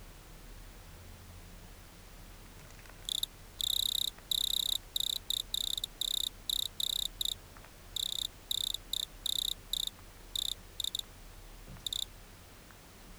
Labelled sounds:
Wood Cricket (Nemobius sylvestris)
- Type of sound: courtship song